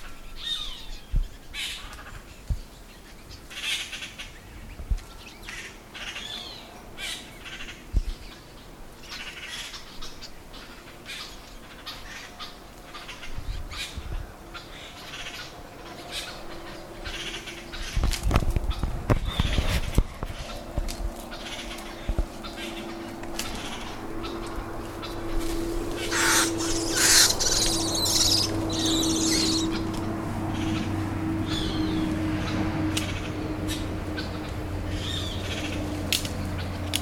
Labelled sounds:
Yucatan Jay (Cyanocorax yucatanicus)
- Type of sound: call